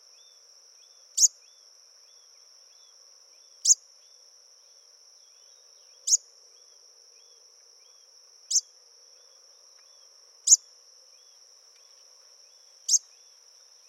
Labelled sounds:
Sumba Myzomela (Myzomela dammermani)
- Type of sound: call